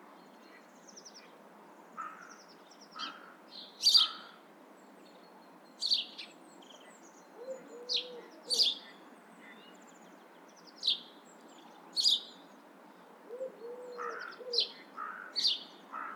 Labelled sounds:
House Sparrow (Passer domesticus)
- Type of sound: call